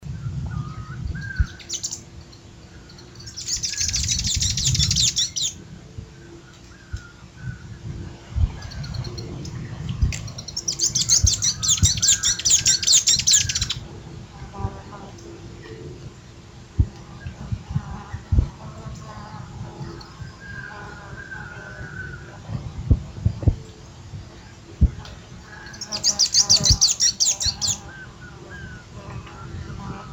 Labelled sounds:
Piura Hemispingus (Sphenopsis piurae)
- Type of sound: song
- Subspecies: piurae
- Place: El Porongo - RVS Laquipampa, Peru
- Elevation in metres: 2100
- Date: 2010-11-12 6:20